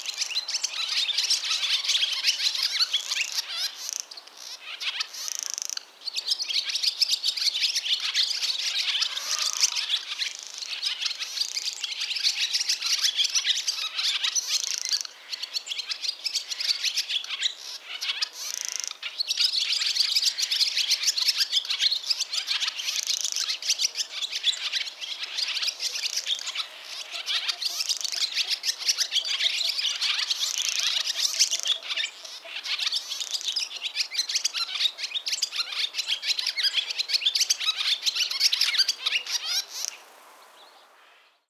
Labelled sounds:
Barn Swallow (Hirundo rustica)